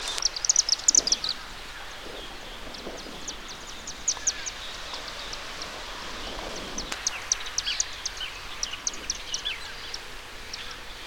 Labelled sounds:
Chimney Swift (Chaetura pelagica)
- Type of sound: call
- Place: Fort Smith, AR, United States
- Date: 1999-04-25 19:00
- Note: ID certainty 100%. (Archiv. tape 73 side A track 40 seq. A)